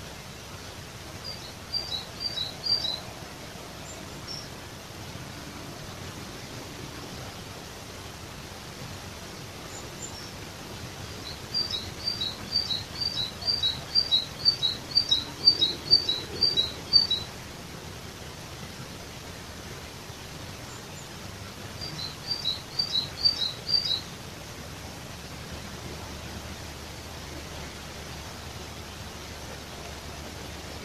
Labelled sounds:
Great Tit (Parus major)
- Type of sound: song